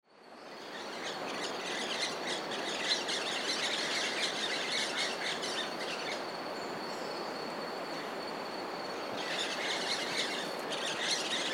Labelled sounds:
White-breasted Parakeet (Pyrrhura albipectus)
- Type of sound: alarm call, call, flight call
- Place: Parque Nacional Podocarpus, Bombuscaro, Zamora Chinchipe, Ecuador
- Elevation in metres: 1000
- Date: 2015-11-24 07:00